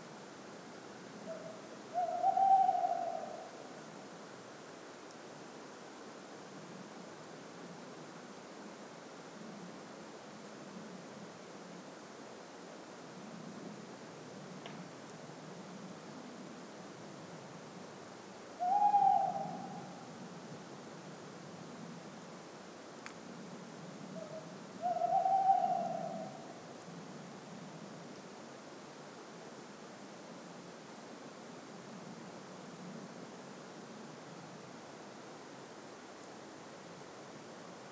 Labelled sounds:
Tawny Owl (Strix aluco)
- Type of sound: song